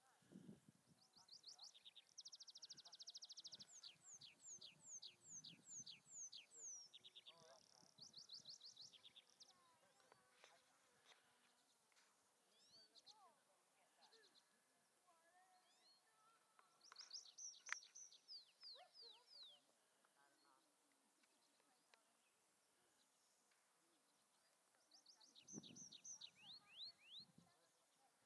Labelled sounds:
Tree Pipit (Anthus trivialis)
- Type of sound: song
- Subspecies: trivialis
- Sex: male
- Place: Beacon Fell, Lancashire, England, United Kingdom
- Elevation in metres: 260
- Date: 2013-05-26 12:00